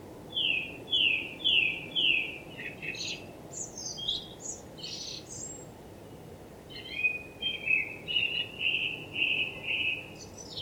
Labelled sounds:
Song Thrush (Turdus philomelos)
- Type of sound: song